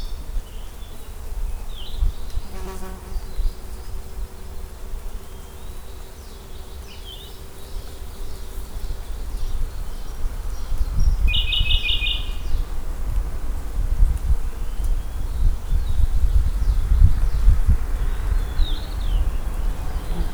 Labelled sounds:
Siberian Blue Robin (Larvivora cyane)
- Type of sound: song